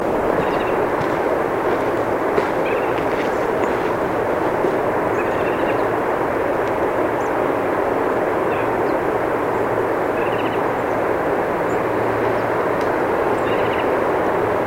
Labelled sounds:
White-breasted Nuthatch (Sitta carolinensis)
- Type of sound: call
- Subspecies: tenuissima
- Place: Inyo Craters, Mono County, California, United States
- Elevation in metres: 2500
- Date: 2016-10-02 10:11